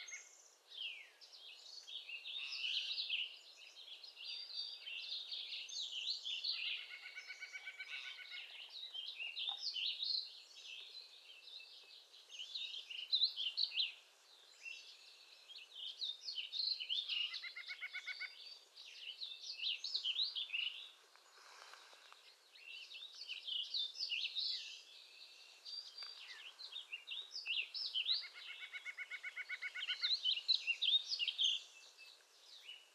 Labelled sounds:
Warbling Vireo (Vireo gilvus)
- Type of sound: song